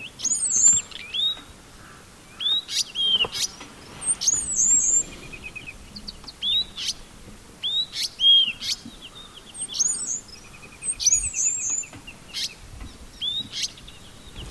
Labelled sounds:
Fiscal Flycatcher (Melaenornis silens)
- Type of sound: song